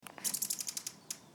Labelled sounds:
Violet-crowned Hummingbird (Leucolia violiceps)
- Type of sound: call
- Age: juvenile
- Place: Tucson, Pima, Arizona, United States
- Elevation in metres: 750
- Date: 2013-12-04 03:30
- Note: No modifications made. Aggressive call to another hummingbird (Costa's or Anna's) that tried to visit feeder